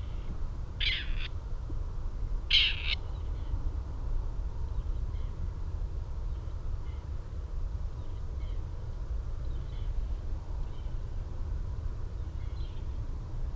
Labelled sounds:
Grey Partridge (Perdix perdix)
- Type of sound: call